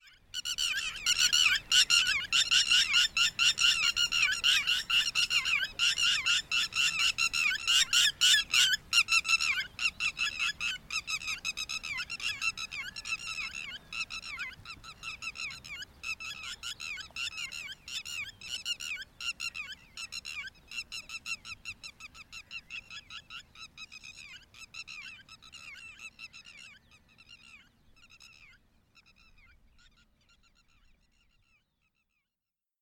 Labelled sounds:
Red-wattled Lapwing (Vanellus indicus)
- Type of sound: alarm call, call
- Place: Wamm Farms, Dibba Al Fujairah, Fujairah, United Arab Emirates
- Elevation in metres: 20
- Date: 2020-03-18 10:00
- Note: Agitated calling from birds that were almost certainly nesting in the immediate vicinity